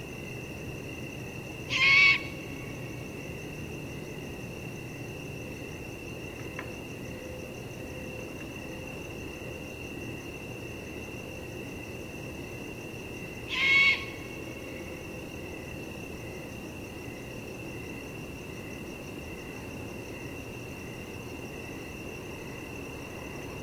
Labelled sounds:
Great Horned Owl (Bubo virginianus)
- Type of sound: begging call